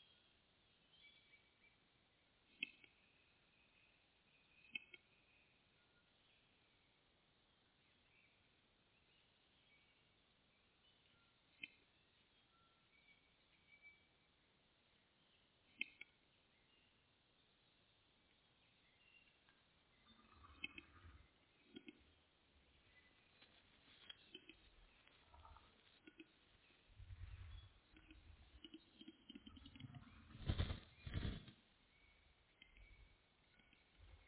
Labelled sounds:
Western Capercaillie (Tetrao urogallus)
- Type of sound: song